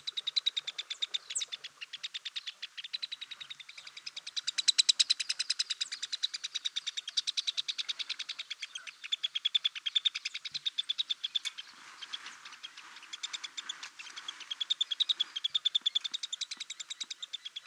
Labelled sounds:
Buff-breasted Earthcreeper (Upucerthia validirostris)
- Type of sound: song